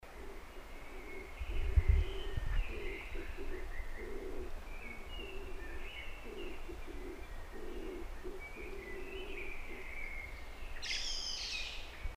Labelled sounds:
Trocaz Pigeon (Columba trocaz)
- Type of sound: song
- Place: Machico, Madeira, Madeira, Portugal
- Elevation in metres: 480
- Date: 2010-05-08 06:00